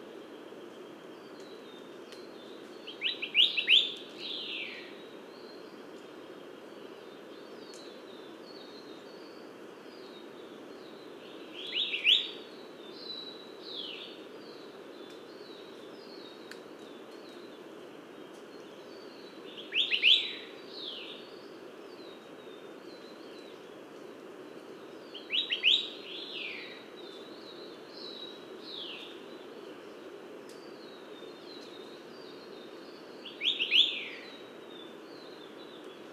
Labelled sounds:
White-eared Sibia (Heterophasia auricularis)
- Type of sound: song